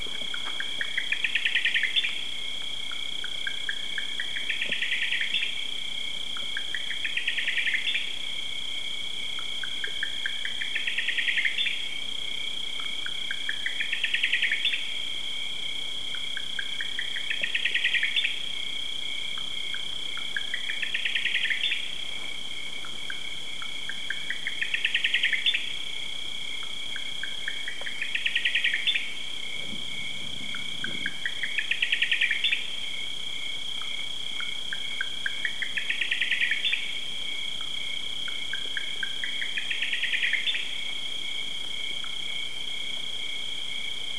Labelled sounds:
Buff-collared Nightjar (Antrostomus ridgwayi)
- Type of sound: song
- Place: Lower California Gulch, Santa Cruz County, Arizona, United States
- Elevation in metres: 1100
- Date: 2015-06-04 20:10
- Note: Recording amplified otherwise unaltered. First long song of the night soon after sunset (earlier a couple birds sang briefly). No playback used at all. Weather was overcast with some drizzle soon after. Less than an hour after sunset had gotten quiet. Same individual as XC249323 and XC282214 (which was done immediately after this recording)